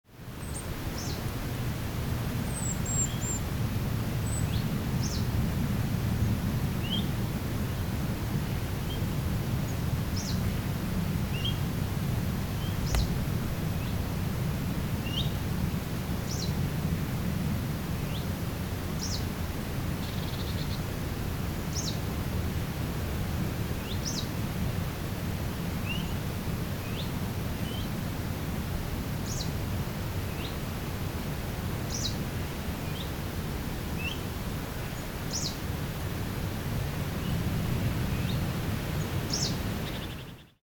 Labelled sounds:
Greenish Warbler (Phylloscopus trochiloides)
- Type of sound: call
- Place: Paldiski linn, Harju maakond, Estonia
- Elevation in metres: 20
- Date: 2017-07-22 06:20